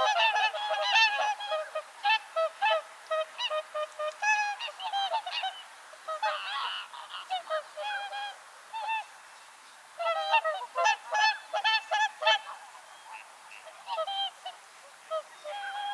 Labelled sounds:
Whooper Swan (Cygnus cygnus)